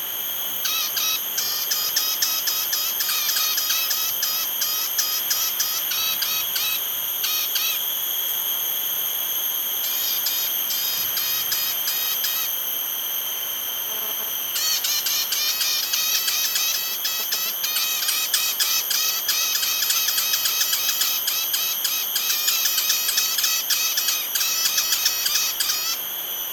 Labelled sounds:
Rufous-tailed Tailorbird (Orthotomus sericeus)
- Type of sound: call